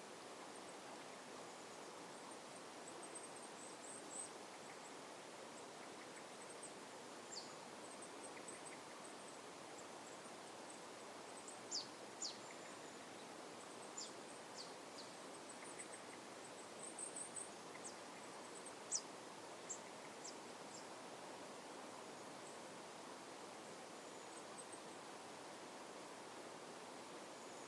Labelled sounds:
Marsh Tit (Poecile palustris)